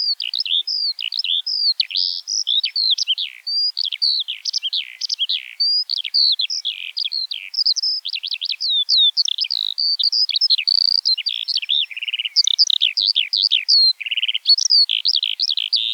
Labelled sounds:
Eurasian Skylark (Alauda arvensis)
- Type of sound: song